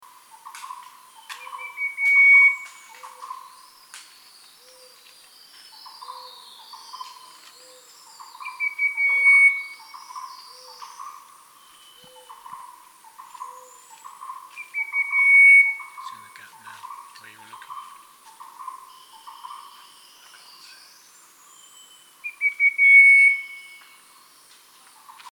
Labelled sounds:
Sumatran Wren-Babbler (Napothera albostriata)
- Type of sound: song
- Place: Mount Kerinci, West Sumatra, Sumatra, Indonesia
- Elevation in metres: 1850
- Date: 2016-07-03 07:26